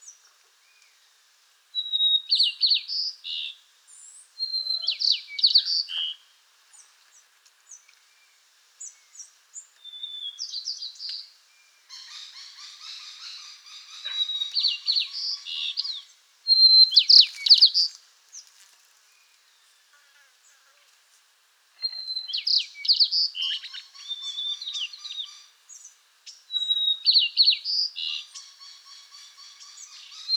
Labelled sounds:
White-crowned Sparrow (Zonotrichia leucophrys)
- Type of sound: song